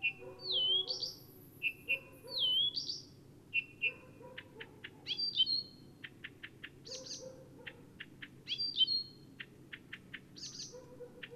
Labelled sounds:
Blyth's Reed Warbler (Acrocephalus dumetorum)
- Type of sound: song